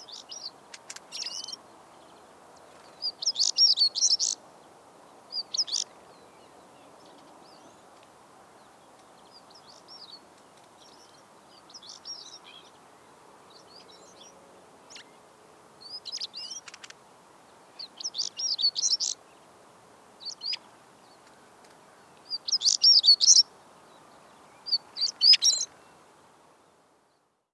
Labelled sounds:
European Stonechat (Saxicola rubicola)